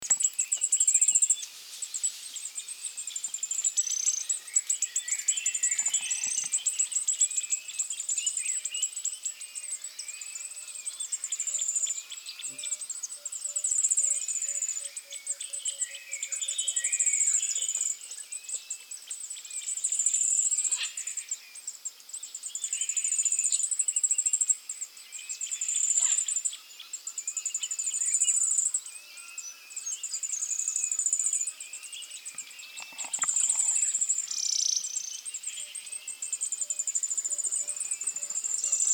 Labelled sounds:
Red-throated Twinspot (Hypargos niveoguttatus)
- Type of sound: call, song
- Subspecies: macrospilotus
- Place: Lake Manyara NP various locations, Babati, Arusha Region, Tanzania
- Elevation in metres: 1000
- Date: 2017-10-31 06:46